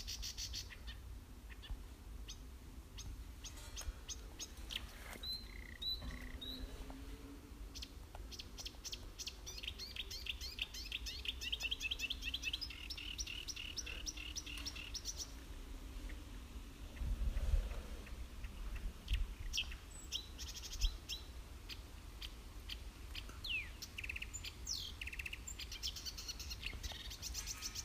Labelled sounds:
Marsh Warbler (Acrocephalus palustris)
- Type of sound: song